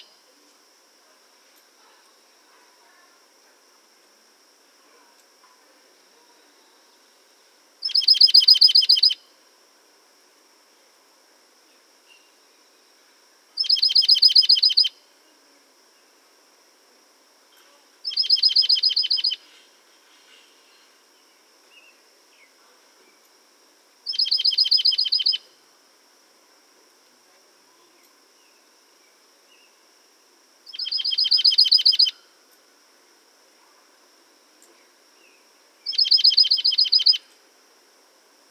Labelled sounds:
Dark-eyed Junco (Junco hyemalis)
- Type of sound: song